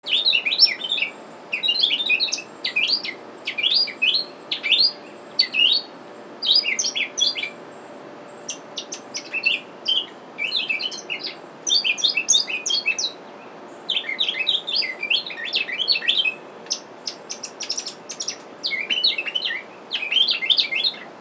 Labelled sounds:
Carolina Wren (Thryothorus ludovicianus)
- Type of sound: song
- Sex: male
- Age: juvenile
- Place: Gainesville, Alachua County, Florida, United States
- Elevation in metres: 50
- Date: 2015-06-21 13:00
- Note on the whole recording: [recording:] Clip was shortened, but not otherwise edited or modified in any way. [habitat:] Sheltered porch of two-story house in urban/residential neighborhood (urban machine noises audible in background). [behavior:] Unlike his three siblings, this (roughly) seven-week-old juvenile has not yet left his natal territory, but continues to return to it throughout the day and, over the past five days (since 18 June 2015), has begun to sing. [plumage:] Juvenile plumage, skin at base of beak remains pale-to-yellow (in obvious distinction from that of his parents). [other factors:] Temperatures have been unusually high here in Gainesville FL USA for the past week (upper 90s Fahrenheit)